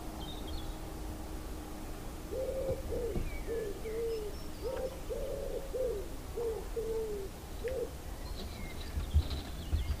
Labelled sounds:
Common Wood Pigeon (Columba palumbus)
- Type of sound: call
- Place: Poelhuis Boerderijcamping (near Winterswijk Meddo), Winterswijk, Gelderland, Netherlands
- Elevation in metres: 30
- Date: 2022-05-02 20:04